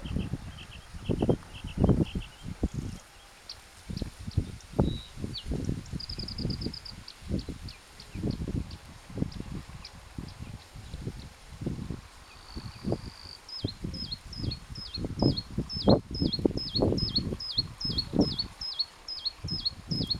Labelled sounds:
Bluethroat (Luscinia svecica)